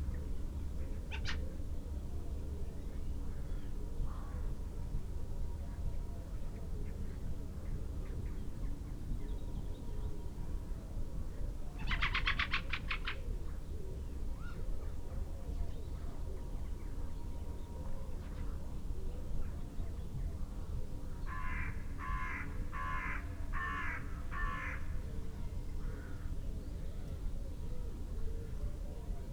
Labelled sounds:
Fieldfare (Turdus pilaris)